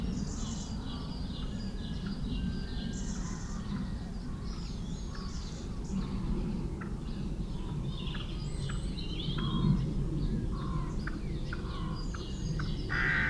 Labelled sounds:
Red-legged Partridge (Alectoris rufa)
- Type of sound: call
- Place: Ryedale District (near Helperthorpe), North Yorkshire, England, United Kingdom
- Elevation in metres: 80
- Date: 2019-02-10 07:23